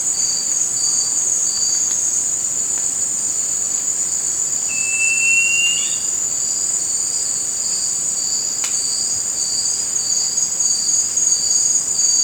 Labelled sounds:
White-masked Antbird (Pithys castaneus)
- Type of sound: song
- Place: San Lorenzo, Loreto, Peru
- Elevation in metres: 160
- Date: 2014-06-22 16:00